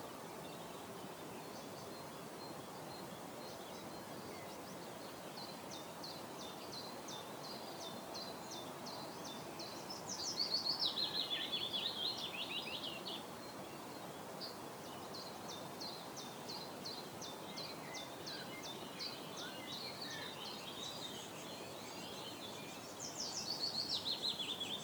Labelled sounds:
Willow Warbler (Phylloscopus trochilus)
- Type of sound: song